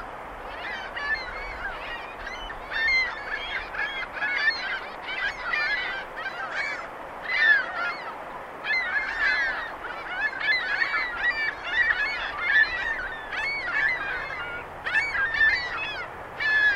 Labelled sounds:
Ring-billed Gull (Larus delawarensis)
- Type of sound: call